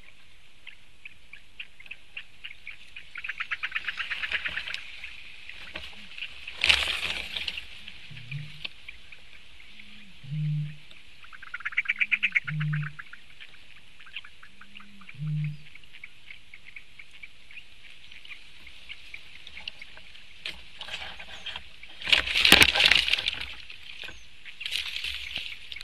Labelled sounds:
Eurasian Bittern (Botaurus stellaris)
- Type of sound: alarm call
- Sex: female
- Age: juvenile
- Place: Engures ezers, Latvia
- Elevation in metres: 0
- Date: 2017-05-11 08:41
- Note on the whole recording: Response of female and five 3-6 days old chicks to unidentified aerial threat. Chicks alone on nest, female nearby fishing. Female cries, then also chicks. Female jumps in top of reeds and down, touching camera installation. 01:45 female goes to nest. 02:01 new threat. 02:39 Crow calls but no more threat. ~ 3:50 female sits down on chicks and everything is quiet and a male booms not far away. Recorded from webcam Bittern (Lielais dumpis), Lake Engure (N), Latvia